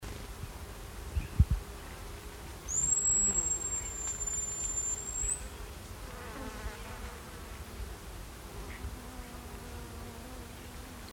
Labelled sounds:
Golden-breasted Fruiteater (Pipreola aureopectus)
- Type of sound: song
- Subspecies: decora
- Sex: male
- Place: Magdalena: San Lorenzo ridge, Sierra Nevada de Santa Marta, Colombia
- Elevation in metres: 2220
- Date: 2007-02-12 10:00
- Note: Humid forest. Krabbe (2008) cut 2. Tape reference: A 454